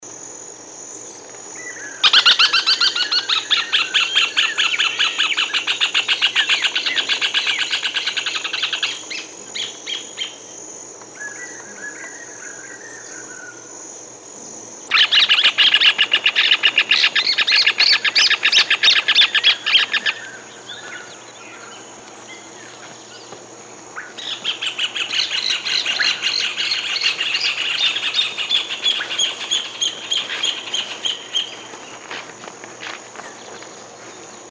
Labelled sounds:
Rufous Hornero (Furnarius rufus)
- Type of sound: song
- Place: Cunha. Sítio Paraitinga, Brazil
- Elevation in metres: 850
- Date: 1999-02-21 10:05
- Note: Farmland